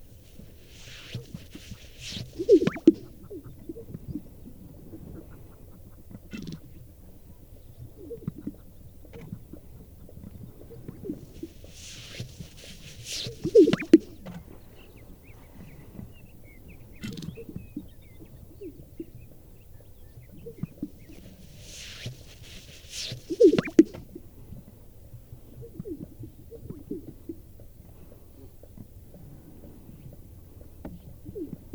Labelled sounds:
Sage Grouse (Centrocercus urophasianus)
- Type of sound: lekking